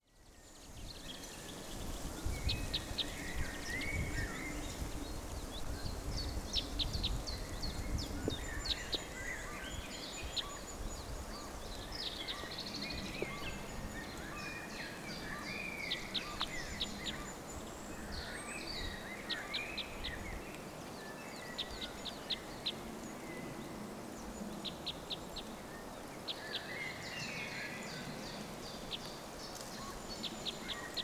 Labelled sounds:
Red Crossbill (Loxia curvirostra)
- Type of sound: call
- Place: Naturpark Stromberg-Heuchelberg, Baden-Württemberg, Germany
- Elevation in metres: 400
- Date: 2017-04-04 16:10
- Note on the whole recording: Flight call type D. 4 Crossbills perched in mixed forest